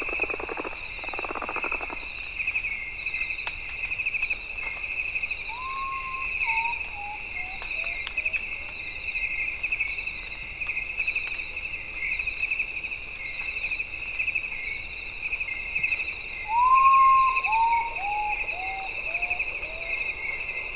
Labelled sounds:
Common Potoo (Nyctibius griseus)
- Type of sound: song